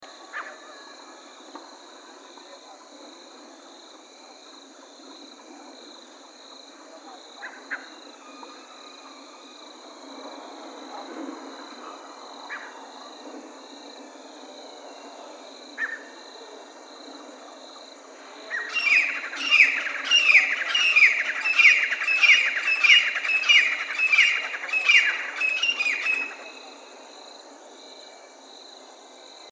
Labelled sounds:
Grey Francolin (Ortygornis pondicerianus)
- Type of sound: call, song
- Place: gir national park gujarat india, India
- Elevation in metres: 160
- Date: 2013-01-28 06:40